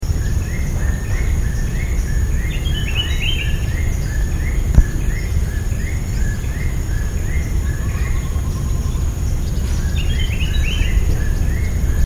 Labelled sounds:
Spectacled Bulbul (Ixodia erythropthalmos)
- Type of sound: song
- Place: Rainforest Discovery Center, Sepilok, Sabah, Borneo, Malaysia
- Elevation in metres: 20
- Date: 2013-07-25 08:30
- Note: This unknown call was taken from the Rainforest Discovery Centre in Sepilok. No sightings to go with it I'm afraid. Whilst trekking around the rain-forest there were often bird calls that were coming from deeper into the forest than I could see .. or the birds were closer but just not visible in the canopy. I'm hoping someone can recognise at least some of these to assuage my curiosity ! Note that I have amplified some of the tracks and others have had to be converted from WAV files to MP3s to comply with the forum maximum file sizes. Note that the unknown bird song I'm enquiring about is the background bird (the foreground bird only calls a couple of times) All calls were unsolicited All calls recorded on an Olympus LS-14. WAV files are available. Thanks ! Kevin